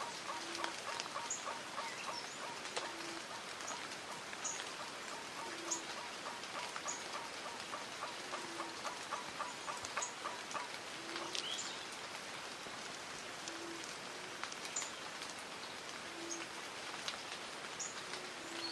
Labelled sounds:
Bearded Guan (Penelope barbata)
- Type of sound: alarm call